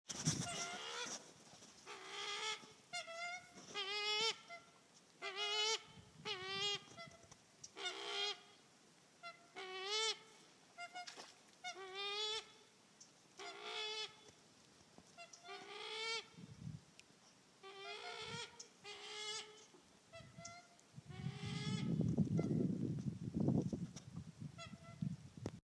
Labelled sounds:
American Coot (Fulica americana)
- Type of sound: alarm call
- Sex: female, male
- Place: Lake Havasu City, Mohave County, Arizona, United States
- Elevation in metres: 140
- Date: 2015-06-01 09:00
- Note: This was a mated pair both sitting on a nest platform about 25ft from me. The nest had multiple fist sized juveniles in it. I heard the birds calling but was watching some juvenile ravens on a nearby cliff so was unaware of the nest until I diverted my attention from the ravens. The adult ravens were actively hunting but I suspect the coots were alarmed by my presence and not the raven's. I moved away from the nest immediately after the recording so as not to disturb them further